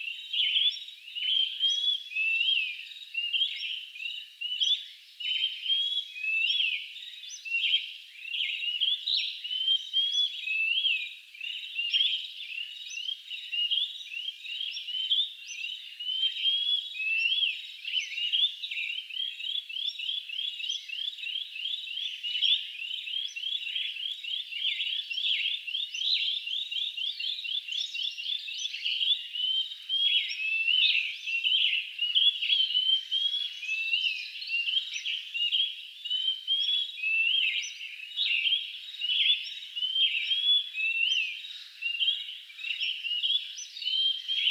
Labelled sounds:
Greater Pewee (Contopus pertinax)
- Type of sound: dawn song